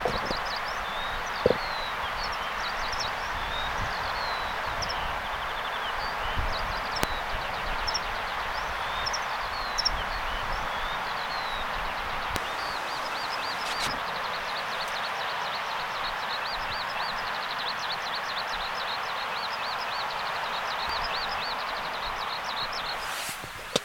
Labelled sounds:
Meadow Pipit (Anthus pratensis)
- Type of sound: alarm call
- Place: Fanø Vesterstrand, Denmark
- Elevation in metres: 0
- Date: 2022-05-18 16:30